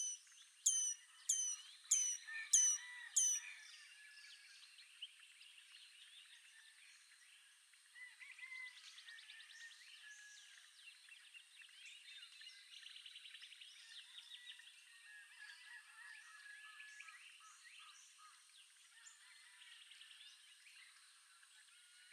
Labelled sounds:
Violet-crowned Hummingbird (Leucolia violiceps)
- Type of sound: song